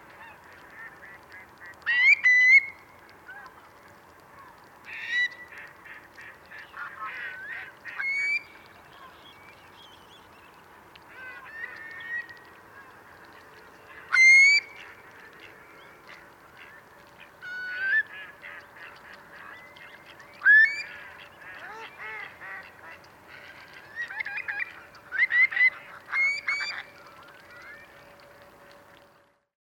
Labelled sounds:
Eurasian Curlew (Numenius arquata)
- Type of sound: call